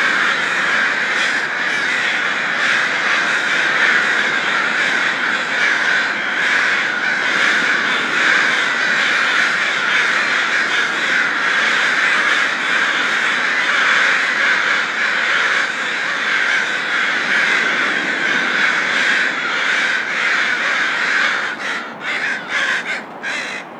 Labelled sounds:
American Crow (Corvus brachyrhynchos)
- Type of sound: call